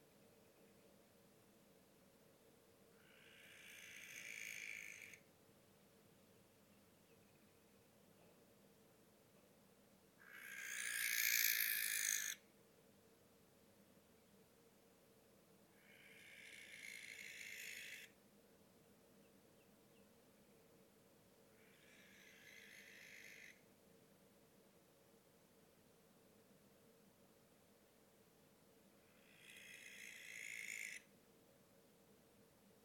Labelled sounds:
Western Barn Owl (Tyto alba)
- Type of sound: song